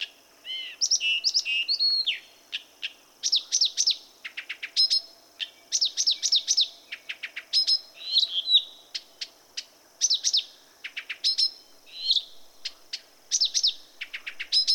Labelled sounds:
Blyth's Reed Warbler (Acrocephalus dumetorum)